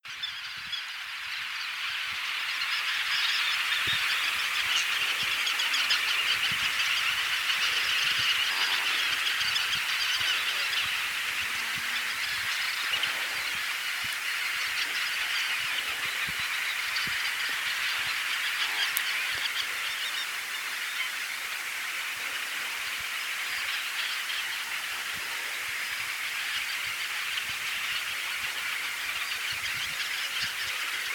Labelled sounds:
Black-winged Pratincole (Glareola nordmanni)
- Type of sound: call, flight call
- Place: Mdutjana (near Libangeni), Nkangala, Mpumalanga, South Africa
- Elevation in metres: 950
- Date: 2016-01-22 12:00
- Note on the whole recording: Calls given from a very large (>3000) group of birds roosting besides a large dam. Includes calls of both perched and flying birds. Most were nonbreeding plumage birds